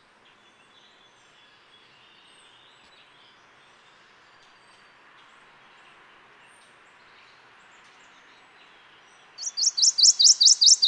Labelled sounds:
Prothonotary Warbler (Protonotaria citrea)